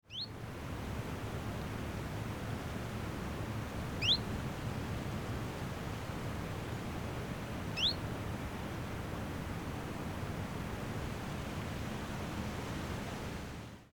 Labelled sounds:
Common Chiffchaff (Phylloscopus collybita)
- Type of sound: call
- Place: Paldiski, Harju maakond, Estonia
- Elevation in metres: 22
- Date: 2018-10-01 09:30